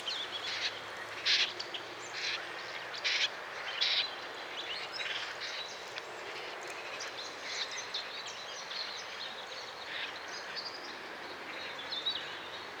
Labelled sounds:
Common Snipe (Gallinago gallinago)
- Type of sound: ambiguous type, flight call
- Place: Gif-sur-Yvette, Essonne, Île-de-France, France
- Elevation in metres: 70
- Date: 2021-01-13 08:00